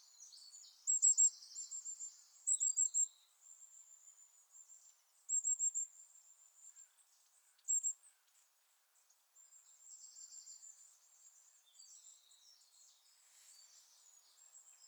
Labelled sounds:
Long-tailed Tit (Aegithalos caudatus)
- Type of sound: call